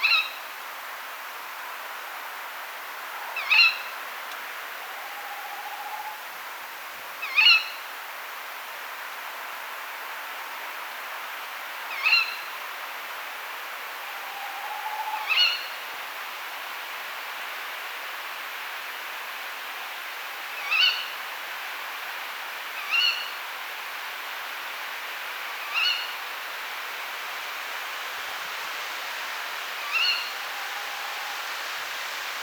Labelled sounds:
Tawny Owl (Strix aluco)
- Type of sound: call